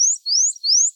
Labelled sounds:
Cape Penduline Tit (Anthoscopus minutus)
- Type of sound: call
- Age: adult
- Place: City of Matlosana, Southern DC, North West, South Africa
- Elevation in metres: 1400
- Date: 2020-01-15 07:00
- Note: Calling from fence along road. Scattered shrubs